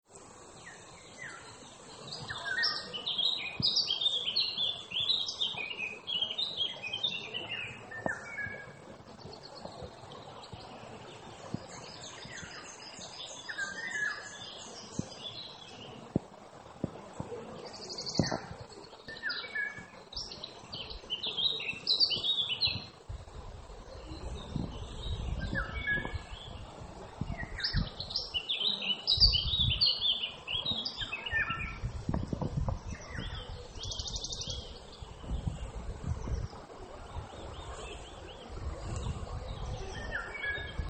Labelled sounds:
Eurasian Golden Oriole (Oriolus oriolus)
- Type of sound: song
- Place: Cuenca del Medio Jarama (near Navacerrada), Madrid, Comunidad de Madrid, Spain
- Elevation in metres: 1200
- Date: 2015-05-09 10:00